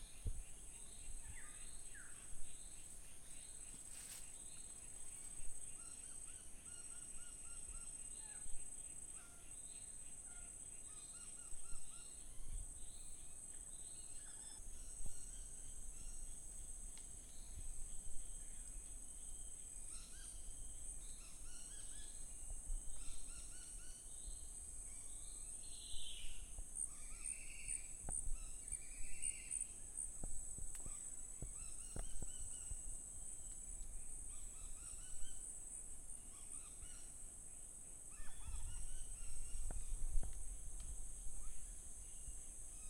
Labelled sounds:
Lemon-spectacled Tanager (Chlorothraupis olivacea)
- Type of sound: call